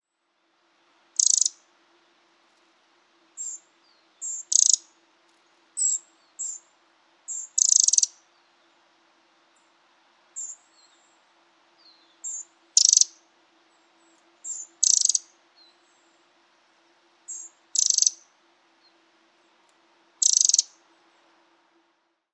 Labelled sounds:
Eurasian Wren (Troglodytes troglodytes)
- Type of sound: begging call, call
- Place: Kåddis, Umeå, Västerbottens län, Sweden
- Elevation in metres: 60
- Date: 2023-09-24 08:00